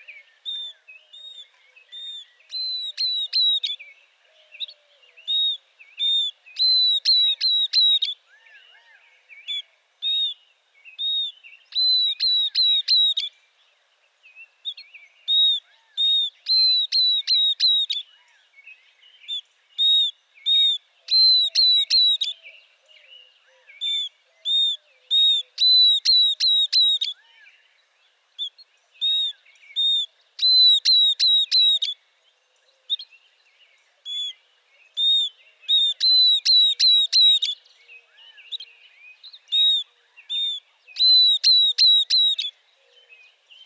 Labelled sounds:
Northern Beardless Tyrannulet (Camptostoma imberbe)
- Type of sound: dawn song